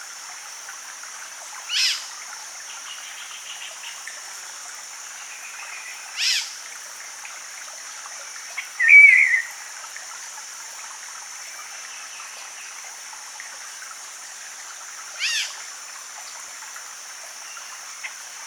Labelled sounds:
Philippine Bulbul (Hypsipetes philippinus)
- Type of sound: call